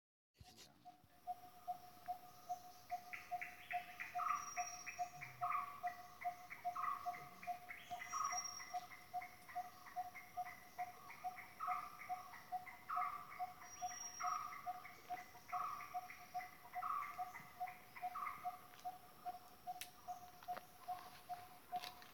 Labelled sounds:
Coppersmith Barbet (Psilopogon haemacephalus)
- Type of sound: call
- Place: Nelliyampathy Bus Stop (near Nelliyampathy), Palakkad, Kerala, India
- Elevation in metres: 1000
- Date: 2017-01-12 02:30